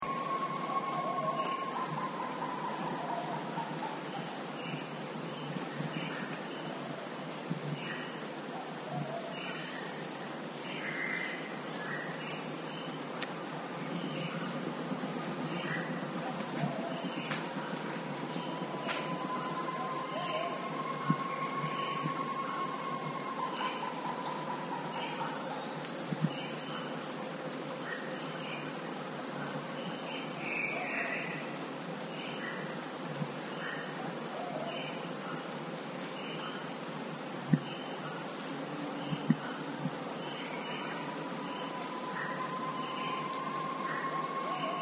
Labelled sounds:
White-browed Brushfinch (Arremon torquatus)
- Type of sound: song
- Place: Old rd Cochabamba - V. Tunari, Camp 3; Carrasco NP, Cochabamba, Bolivia
- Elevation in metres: 1500
- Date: 1996-08-22 8:33
- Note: Two types of phrases alternating. Score for 1 set of phrases